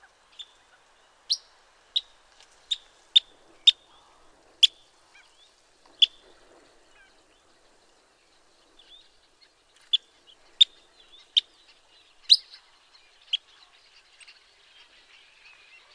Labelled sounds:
Wilson's Plover (Charadrius wilsonia)
- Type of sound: call
- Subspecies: beldingi
- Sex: male
- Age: adult
- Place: Paredones, Ahome, Sinaloa, Mexico
- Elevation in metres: 0
- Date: 2020-07-06 07:00